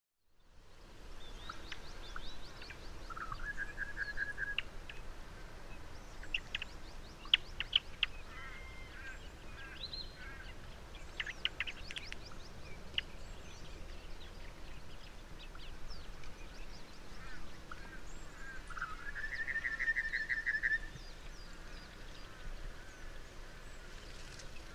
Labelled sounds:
Spiny-cheeked Honeyeater (Acanthagenys rufogularis)
- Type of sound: song
- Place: Cooltong Conservation Park, Berri, South Australia, Australia
- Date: 2023-10-22 07:00